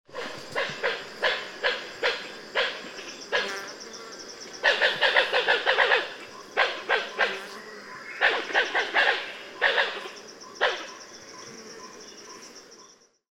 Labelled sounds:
Ross's Turaco (Tauraco rossae)
- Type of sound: call
- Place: Nyachisala Forest, Kakoma, Mwinilunga, Northwestern Province, Zambia
- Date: 2019-09-18 17:30